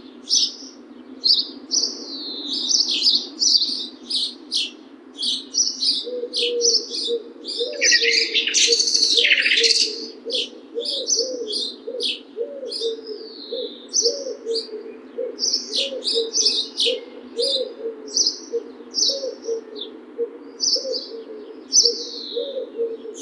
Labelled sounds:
House Sparrow (Passer domesticus)